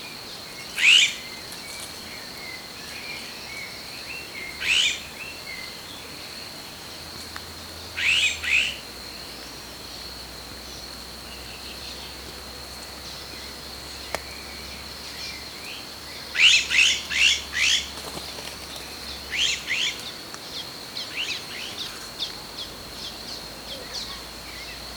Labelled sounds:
Iberian Magpie (Cyanopica cooki)